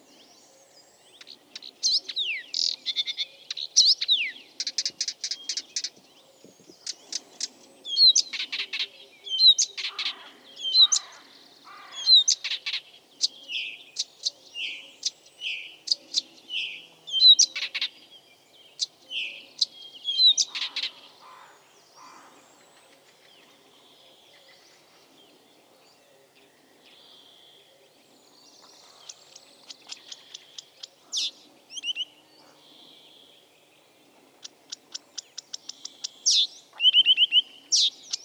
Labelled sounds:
Blyth's Reed Warbler (Acrocephalus dumetorum)
- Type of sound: song
- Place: Mirnoye, Turukhansky District, Krasnoyarsk Krai, Russian Federation
- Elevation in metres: 20
- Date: 2017-06-06 05:00